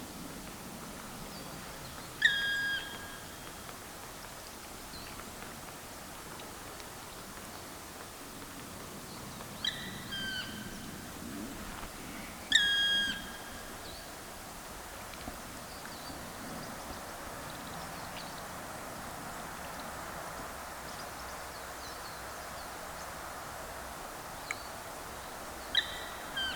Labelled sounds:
Black Woodpecker (Dryocopus martius)